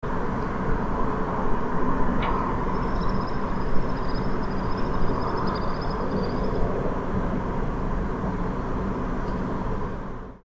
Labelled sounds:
Common Sandpiper (Actitis hypoleucos)
- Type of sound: nocturnal flight call
- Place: Pihlajamäki, Helsinki, Uusimaa, Finland
- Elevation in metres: 40
- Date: 2024-04-30 00:51